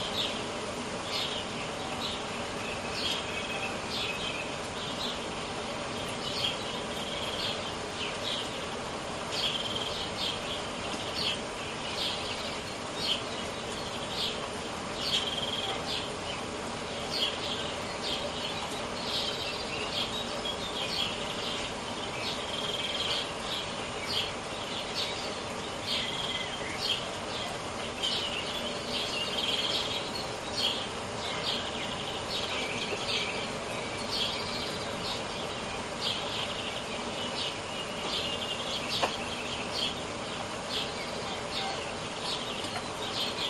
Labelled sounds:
Song Thrush (Turdus philomelos)
- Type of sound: song